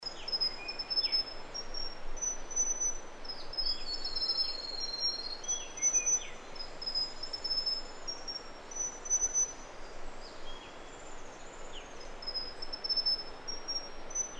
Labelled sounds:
Spotted Elachura (Elachura formosa)
- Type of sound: duet, song
- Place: Eaglenest Wildlife Sanctuary, Arunachal Pradesh, India
- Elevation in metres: 1300
- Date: 2011-04-21 13:00